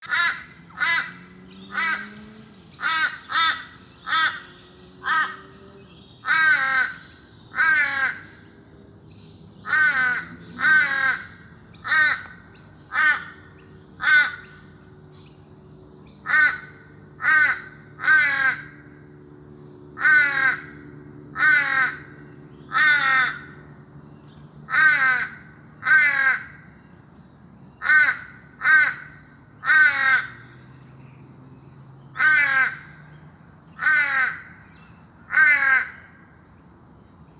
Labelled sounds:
Torresian Crow (Corvus orru)
- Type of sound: call
- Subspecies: cecilae
- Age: adult
- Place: Aspley, Brisbane City, Queensland, Australia
- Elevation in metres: 30
- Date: 2020-11-27 05:50
- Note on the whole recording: calls seemingly directed at the recordist; mostly one bird, but another joins in briefly; pair had a nest in a nearby tree, but the young has fledged and no longer occupies the nest (could not be seen)